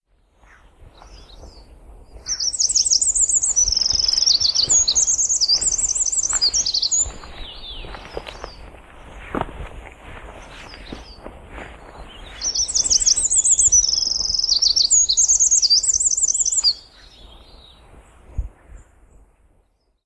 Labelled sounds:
Eurasian Wren (Troglodytes troglodytes)
- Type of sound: song
- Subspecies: szetschuanus
- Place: Bei Zha Forest Reserve, Qinghai, China
- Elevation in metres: 4000
- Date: 2013-06-21 08:30